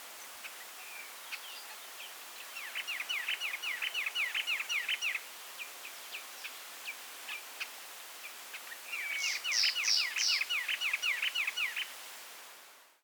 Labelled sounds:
Carp's Tit (Melaniparus carpi)
- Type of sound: song?